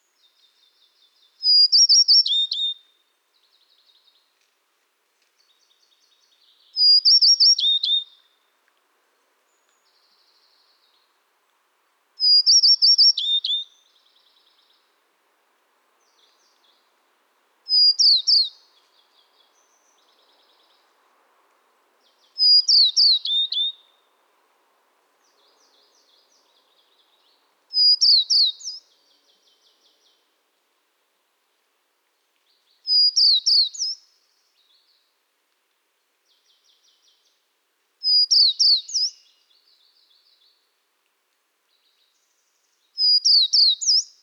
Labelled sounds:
Tristram's Bunting (Emberiza tristrami)
- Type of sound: song
- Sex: male
- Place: Gayvoron, Spassky District, Primorskiy kray, Russian Federation
- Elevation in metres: 90
- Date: 2011-05-26 09:00
- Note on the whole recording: Perched high in tree in deciduous broadleaf woodland with light to moderate understorey. Normalised, 12dB HP filt at 1.5kHz